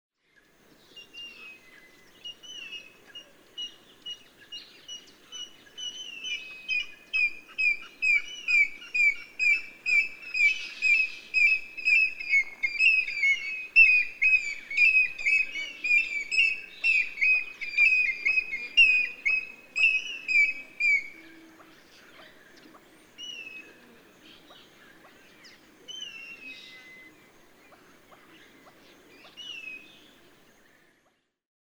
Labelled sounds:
African Grey Hornbill (Lophoceros nasutus)
- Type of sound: call
- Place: Janjanbureh, Janjanbureh, Central River, Gambia
- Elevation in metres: 10
- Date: 2018-06-23 17:00